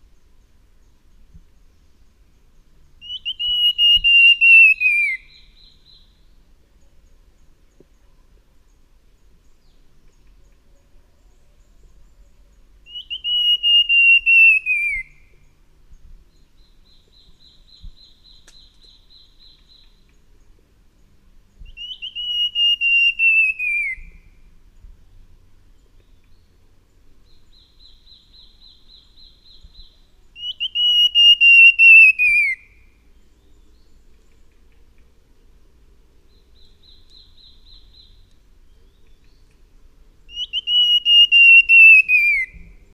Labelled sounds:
Grey Sibia (Heterophasia gracilis)
- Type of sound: song